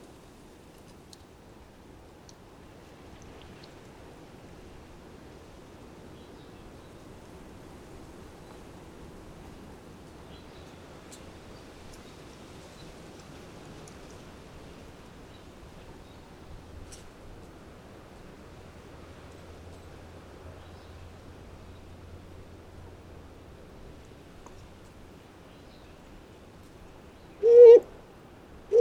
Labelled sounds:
Lesser Roadrunner (Geococcyx velox)
- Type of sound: song